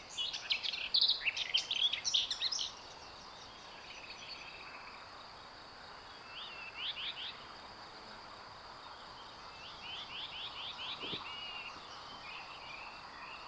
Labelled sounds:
Common Whitethroat (Curruca communis)